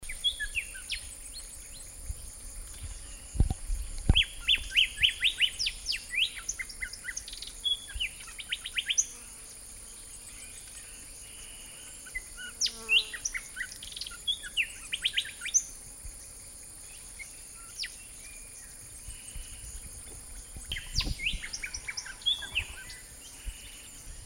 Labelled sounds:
Sinaloa Wren (Thryophilus sinaloa)
- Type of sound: song
- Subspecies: sinaloa
- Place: Lo de Marcos, Bahía de Banderas, Nayarit, Mexico
- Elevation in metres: 10
- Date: 2015-10-12 10:00